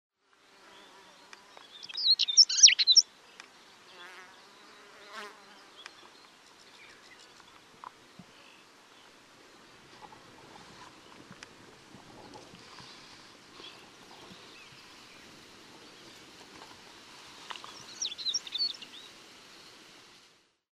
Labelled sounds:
African Stonechat (Saxicola torquatus)